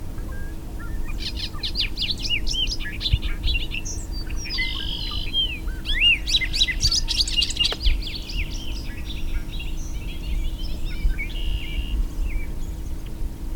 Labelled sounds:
Bobolink (Dolichonyx oryzivorus)
- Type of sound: song
- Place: Michigan, St. Clair County, United States
- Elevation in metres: 250
- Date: 2008-05-29